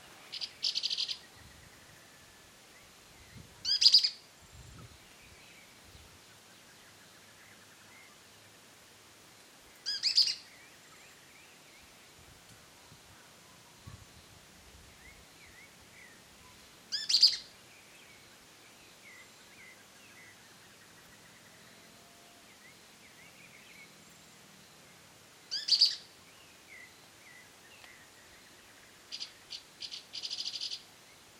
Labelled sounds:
Mouse-colored Tyrannulet (Phaeomyias murina)
- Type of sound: song
- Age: adult
- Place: Porto Franco, Maranhão Ecopousada Brasil, Brazil
- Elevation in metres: 280
- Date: 2022-12-04 8:41
- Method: in the hand